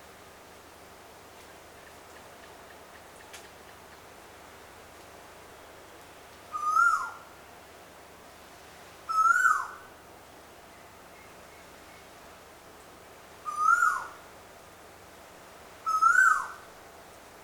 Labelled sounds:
Asian Koel (Eudynamys scolopaceus)
- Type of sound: call